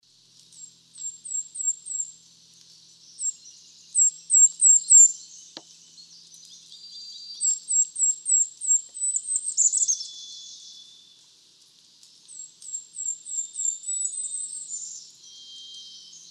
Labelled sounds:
Golden-crowned Kinglet (Regulus satrapa)
- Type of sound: song
- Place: Seward, Kenai Peninsula Borough, Alaska, United States
- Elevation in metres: 20
- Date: 2016-06-05 05:30